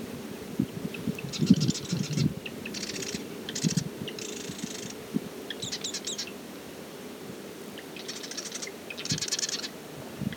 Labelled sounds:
Marsh Wren (Cistothorus palustris)
- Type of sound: song